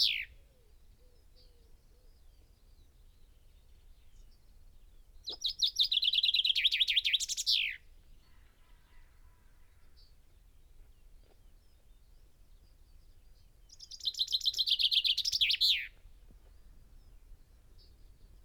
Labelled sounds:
Common Chaffinch (Fringilla coelebs)
- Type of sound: song